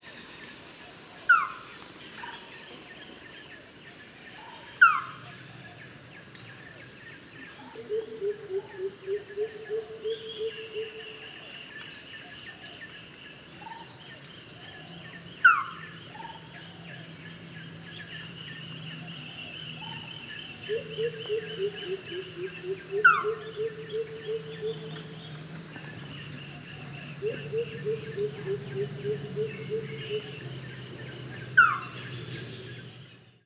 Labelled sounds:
Blue-rumped Pitta (Hydrornis soror)
- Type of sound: song
- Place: Cat Tien National Park, Cochinchina, Vietnam
- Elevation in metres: 70
- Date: 2013-01-01 08:01